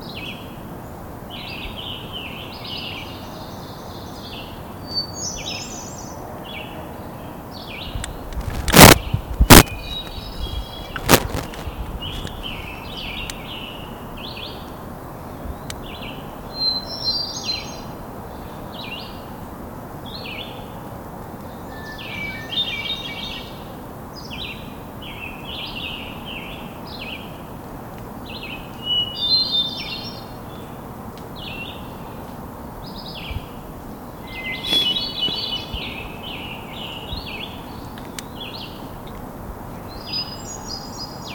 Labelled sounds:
Hermit Thrush (Catharus guttatus)
- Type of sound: song